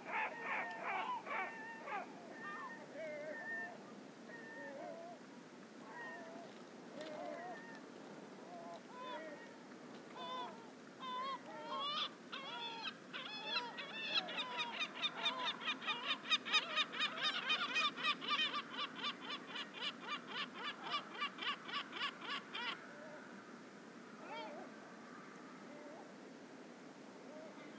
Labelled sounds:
Great Black-backed Gull (Larus marinus)
- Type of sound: flight call